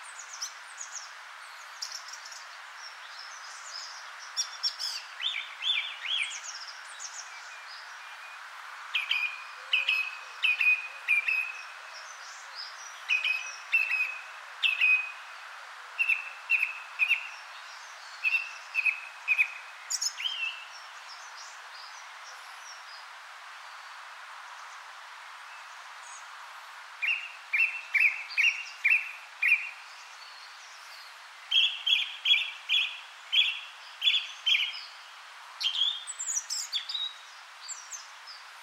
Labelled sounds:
Song Thrush (Turdus philomelos)
- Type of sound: song